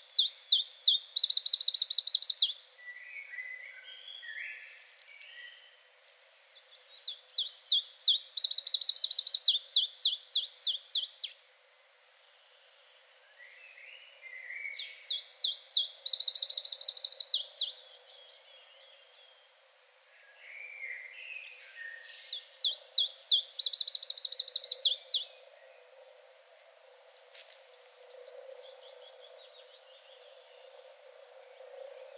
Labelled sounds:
Iberian Chiffchaff (Phylloscopus ibericus)
- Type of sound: song